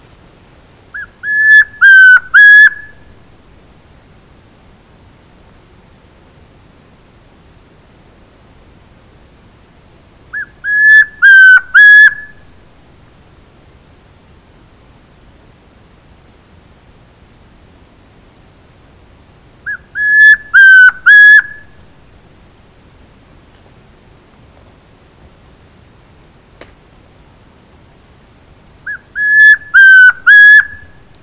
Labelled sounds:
Chestnut-crowned Antpitta (Grallaria ruficapilla)
- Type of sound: song
- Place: Parque Natural Chicaque, Colombia
- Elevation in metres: 2100
- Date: 2016-04-01 08:30